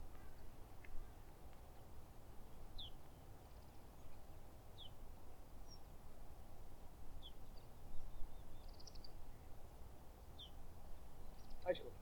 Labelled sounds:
Lapland Longspur (Calcarius lapponicus)
- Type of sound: nocturnal flight call
- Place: Maashorst - Brobbelbies, Netherlands
- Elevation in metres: 20
- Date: 2020-10-02 07:50